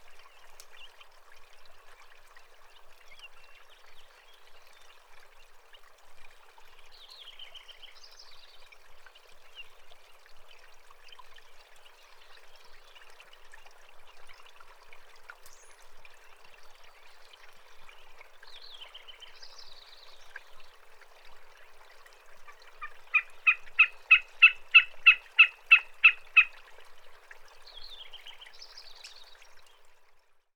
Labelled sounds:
Wilson's Snipe (Gallinago delicata)
- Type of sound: display songs